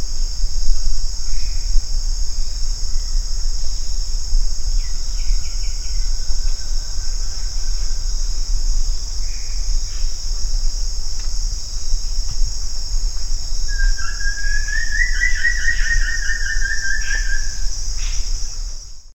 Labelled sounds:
Rufous-fronted Antthrush (Formicarius rufifrons)
- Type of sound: song